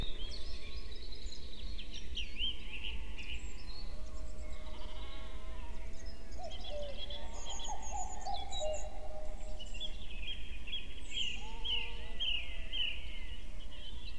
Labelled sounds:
Common Cuckoo (Cuculus canorus)
- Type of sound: song
- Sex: male
- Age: adult
- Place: Bishops Wood, near Chipnall, Shropshire/Staffordshire, England, United Kingdom
- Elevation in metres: 140
- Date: 2021-05-17 21:00